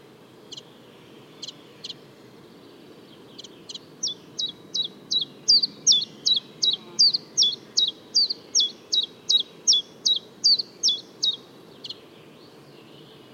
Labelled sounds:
Common Chiffchaff (Phylloscopus collybita)
- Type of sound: song